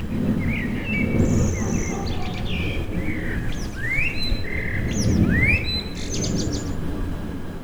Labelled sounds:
Common Blackbird (Turdus merula)
- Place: Gmina Koszęcin (near Koszęcin), Powiat lubliniecki, Województwo Śląskie, Poland
- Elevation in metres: 280
- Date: 2016-03-08 17:00